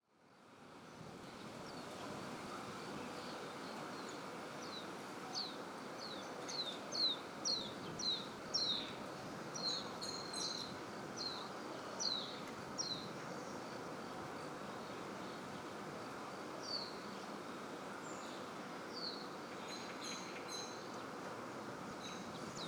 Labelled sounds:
Chestnut-flanked White-eye (Zosterops erythropleurus)
- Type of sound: call, flight call
- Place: Tianlin Community, Shanghai, China
- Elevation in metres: 10
- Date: 2022-10-19 08:45